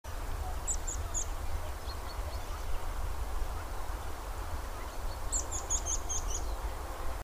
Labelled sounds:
Meadow Pipit (Anthus pratensis)
- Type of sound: flight call
- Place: espartinas, sevilla, andalucía, Spain
- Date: 2017-01-07
- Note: Grabado por audiotrampeo en un olivar avandonado cerca del pueblo donde la gente va a pasear y sacar sus mascotas